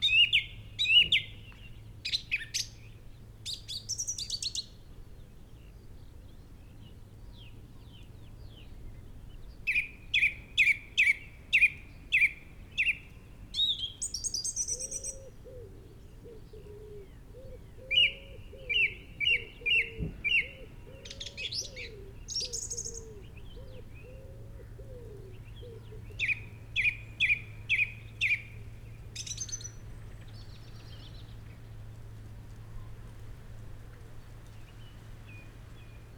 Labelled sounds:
Song Thrush (Turdus philomelos)
- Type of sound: song